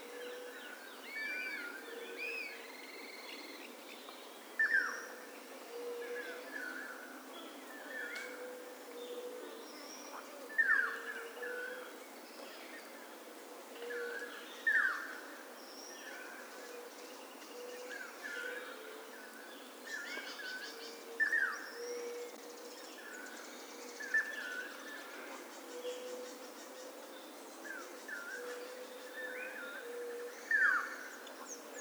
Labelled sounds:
Lance-tailed Manakin (Chiroxiphia lanceolata)
- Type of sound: song